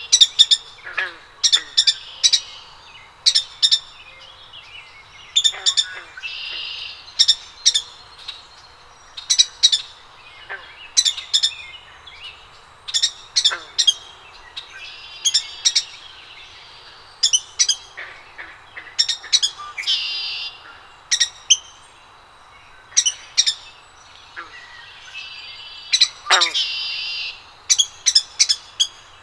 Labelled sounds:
Virginia Rail (Rallus limicola)
- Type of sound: call